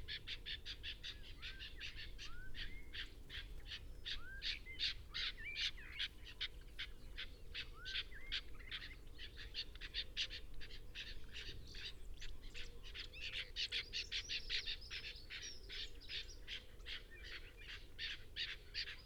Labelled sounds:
Red-legged Partridge (Alectoris rufa)
- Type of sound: call